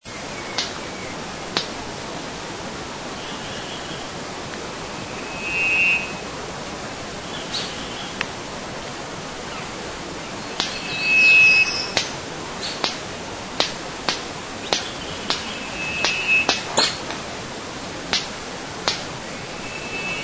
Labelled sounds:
White-bearded Manakin (Manacus manacus)
- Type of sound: chasquidos de alas
- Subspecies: gutturosus
- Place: Sendero Macuco, Parque Nacional Iguazú, Misiones, Argentina
- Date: 2005-11-08